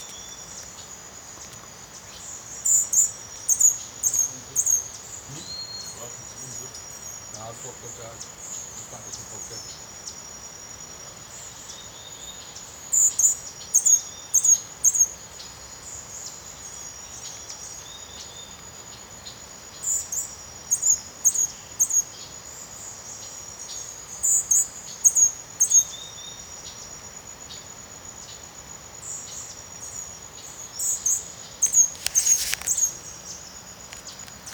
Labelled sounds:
Rufous-tailed Hummingbird (Amazilia tzacatl)
- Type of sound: song
- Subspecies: tzacatl
- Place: La Fortuna, San Carlos, Provincia de Alajuela, Costa Rica
- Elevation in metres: 360
- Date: 2015-12-14 05:48
- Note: Singing from exposed branch of low bush in garden